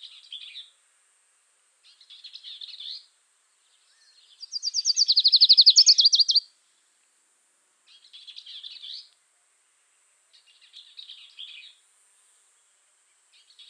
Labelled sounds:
Lucy's Warbler (Leiothlypis luciae)
- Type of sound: song